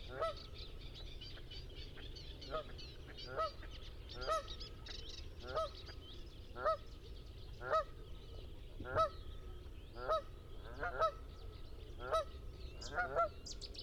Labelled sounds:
Cetti's Warbler (Cettia cetti)
- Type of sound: song